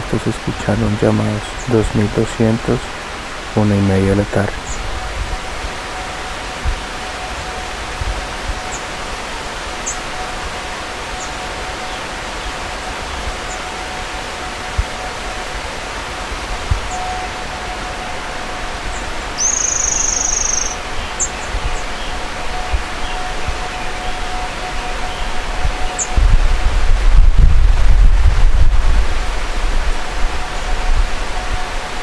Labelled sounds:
White-sided Flowerpiercer (Diglossa albilatera)
- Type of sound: song